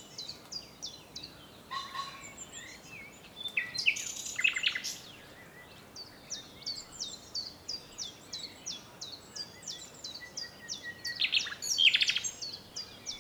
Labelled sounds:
Common Nightingale (Luscinia megarhynchos)
- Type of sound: song